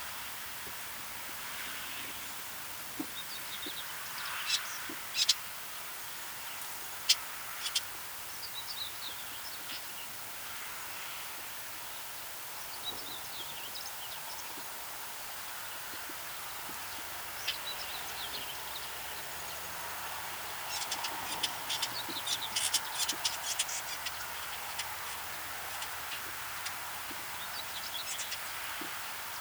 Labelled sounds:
Common Whitethroat (Curruca communis)
- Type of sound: begging call